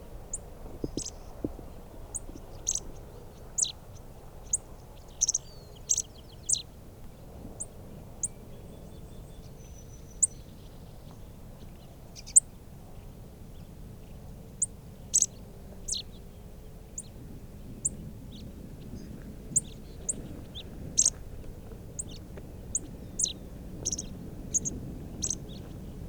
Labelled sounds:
Botteri's Sparrow (Peucaea botterii)
- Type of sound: song, subsong
- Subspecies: botterii
- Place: Mexico City, Federal District, laguna de San Gregorio Atpulco, Mexico
- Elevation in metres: 2200
- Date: 2020-07-20 07:30